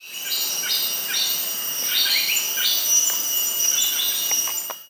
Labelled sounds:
Stripe-throated Bulbul (Pycnonotus finlaysoni)
- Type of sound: call
- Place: Côn Đảo, Ba Ria - Vung Tau, Vietnam
- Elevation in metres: 60
- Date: 2013-09-04 06:30